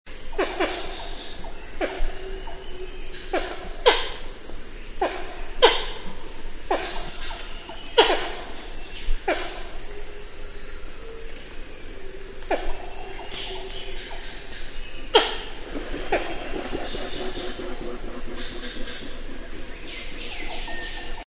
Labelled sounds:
Wrinkled Hornbill (Rhabdotorrhinus corrugatus)
- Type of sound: call
- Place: Matan, West Kalimantan, Borneo, Indonesia
- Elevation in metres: 60
- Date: 1999-09-19